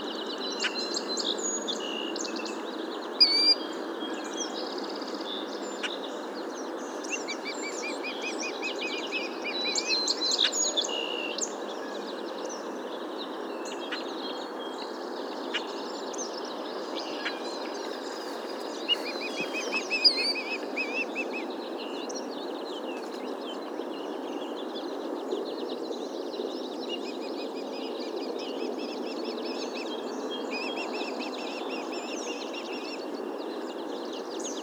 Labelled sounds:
Western Osprey (Pandion haliaetus)